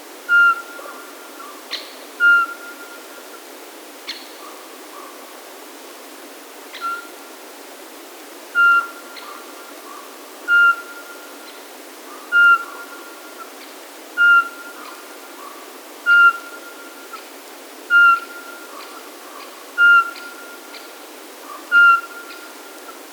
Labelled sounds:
Eurasian Pygmy Owl (Glaucidium passerinum)
- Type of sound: song